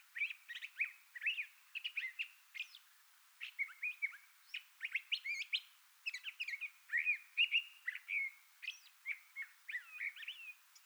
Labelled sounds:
Curve-billed Thrasher (Toxostoma curvirostre)